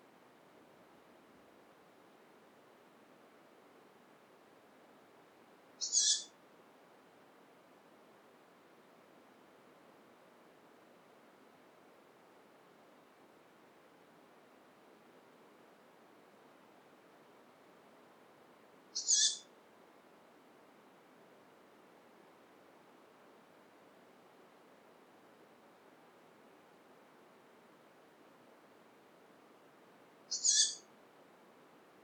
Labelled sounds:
Tawny Owl (Strix aluco)
- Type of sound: begging call